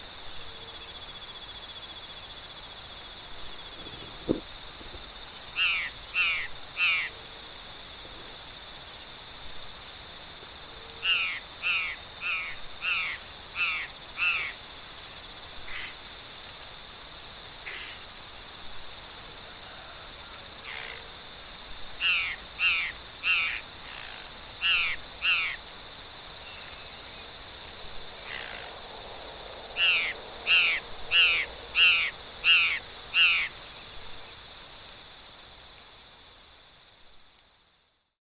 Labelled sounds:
Curl-crested Jay (Cyanocorax cristatellus)
- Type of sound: call